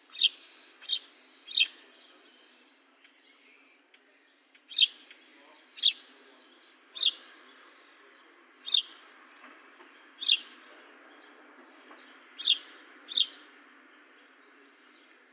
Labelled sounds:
House Sparrow (Passer domesticus)